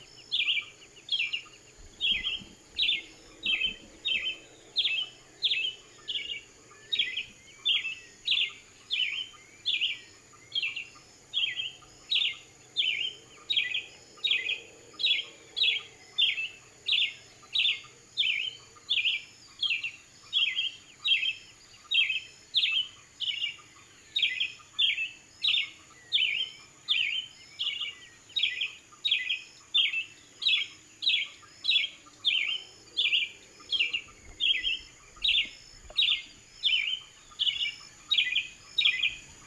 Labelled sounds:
Black-billed Thrush (Turdus ignobilis)
- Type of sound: dawn song
- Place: Trinidad, Cercado, Beni Department, Bolivia
- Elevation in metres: 160
- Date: 2022-01-21 05:40